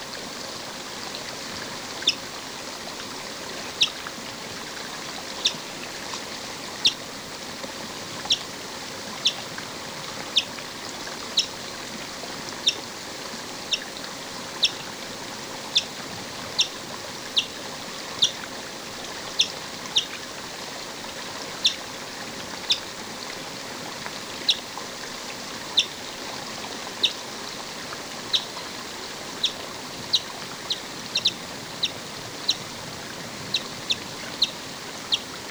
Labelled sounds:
Puna Yellow Finch (Sicalis lutea)